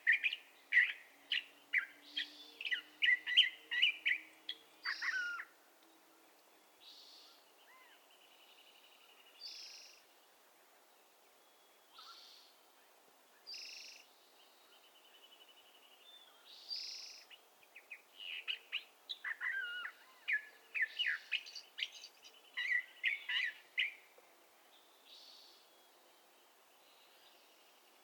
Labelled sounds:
California Thrasher (Toxostoma redivivum)
- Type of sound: song